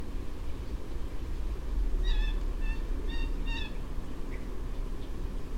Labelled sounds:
Eurasian Coot (Fulica atra)
- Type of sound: nocturnal flight call
- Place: West Ealing, Greater London, England, United Kingdom
- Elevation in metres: 40
- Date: 2021-10-05 23:41